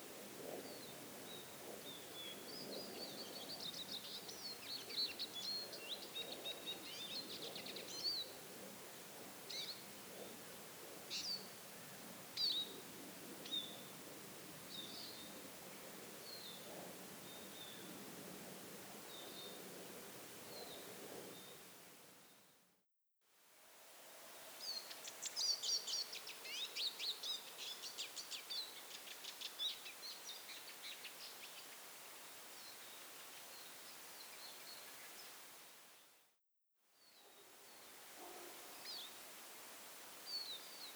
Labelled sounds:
Eurasian Siskin (Spinus spinus)